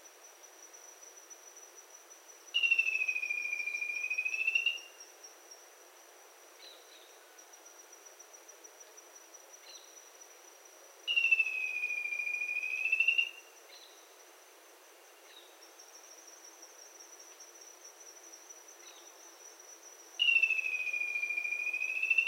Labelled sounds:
Rufous-capped Antthrush (Formicarius colma)
- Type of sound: song